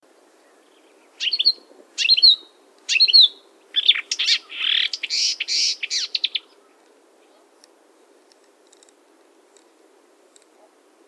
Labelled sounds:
Marsh Warbler (Acrocephalus palustris)
- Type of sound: song
- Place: Pasenow, Mecklenburg-Strelitz., Germany
- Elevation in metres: 60
- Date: 2011-06-29 01:50
- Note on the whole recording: Less agitated song, maybe because of the late breeding season